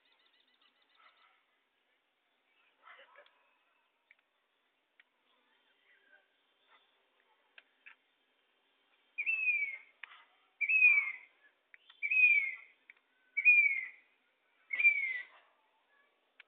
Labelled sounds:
Grey-bellied Cuckoo (Cacomantis passerinus)
- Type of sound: call